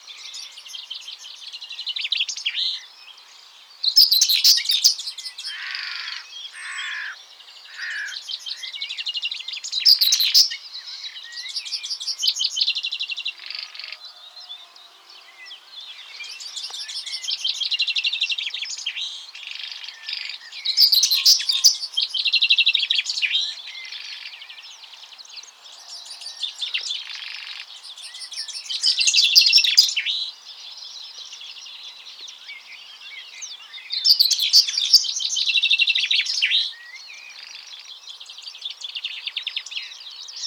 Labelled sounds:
Common Chaffinch (Fringilla coelebs)
- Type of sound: excited gurgle, mating song, song
- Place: Davron, Yvelines, Île-de-France, France
- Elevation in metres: 110
- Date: 2020-05-04 07:00